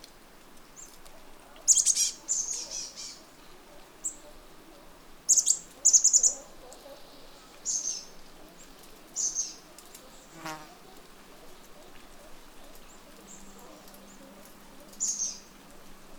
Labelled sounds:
Chestnut-backed Chickadee (Poecile rufescens)
- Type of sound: call